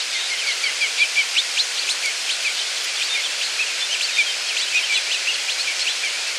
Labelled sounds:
Red Crossbill (Loxia curvirostra)
- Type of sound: call
- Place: Miesbach (near Bayrischzell), Oberbayern, Bayern, Germany
- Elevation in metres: 850
- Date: 2019-05-30 08:00